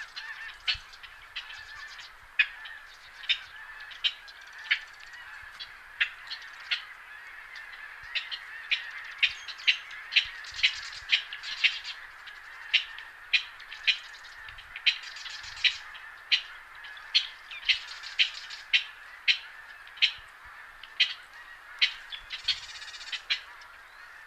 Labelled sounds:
Ridgway's Rail (Rallus obsoletus)